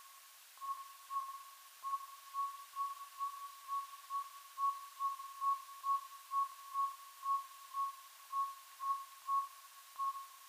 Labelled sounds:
Northern Saw-whet Owl (Aegolius acadicus)